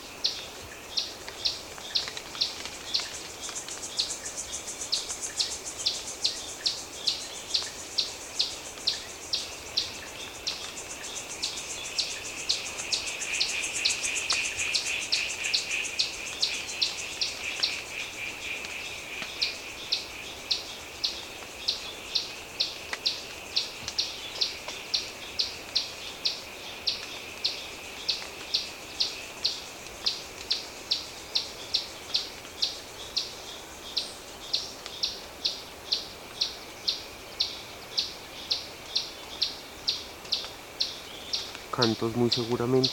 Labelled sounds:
Common Bush Tanager (Chlorospingus flavopectus)